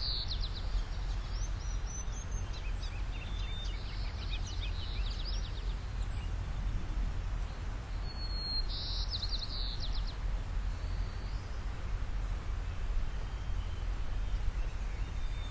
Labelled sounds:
Ruby-crowned Kinglet (Corthylio calendula)
- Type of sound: song